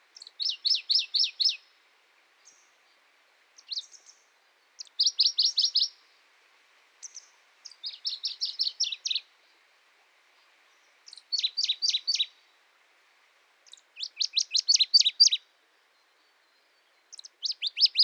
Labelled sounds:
Dusky Warbler (Phylloscopus fuscatus)
- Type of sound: song
- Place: Bol'shaya Rechka, Irkutsky District, Irkutskaya oblast', Russian Federation
- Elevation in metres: 460
- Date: 2019-06-18 11:00